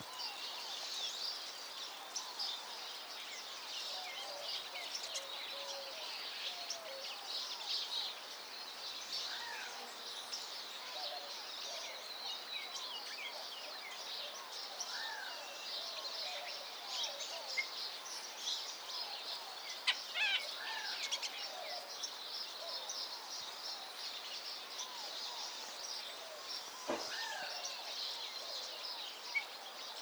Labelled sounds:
Scott's Oriole (Icterus parisorum)
- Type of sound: song